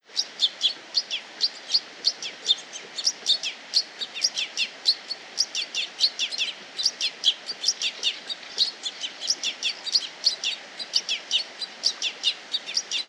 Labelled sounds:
Red Crossbill (Loxia curvirostra)
- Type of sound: call, chitter
- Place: Baggböle, Umeå, Västerbottens län, Sweden
- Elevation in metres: 10
- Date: 2021-10-27 12:00